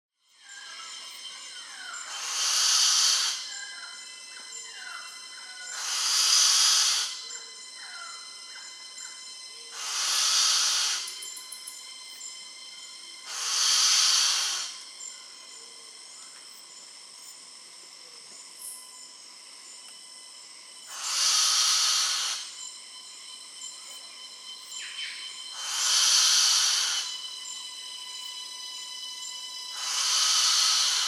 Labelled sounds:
Tan-capped Catbird (Ailuroedus geislerorum)
- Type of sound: song
- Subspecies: geislerorum
- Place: Right May (Abei) River, East Sepik Province, Papua New Guinea
- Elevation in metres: 80
- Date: 2017-12-01 08:30